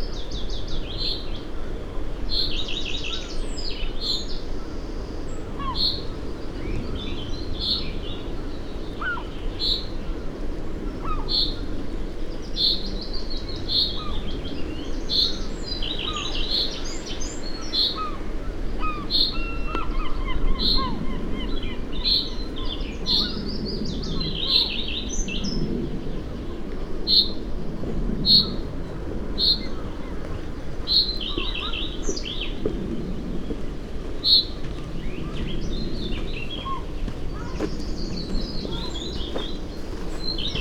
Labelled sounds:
Common Redstart (Phoenicurus phoenicurus)
- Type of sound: song